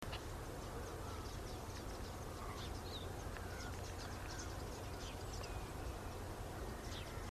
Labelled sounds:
Common Waxbill (Estrilda astrild)
- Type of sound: flight call
- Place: Quinta da Rocha, Portimão, Faro, Portugal
- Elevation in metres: 10
- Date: 2019-08-22 08:10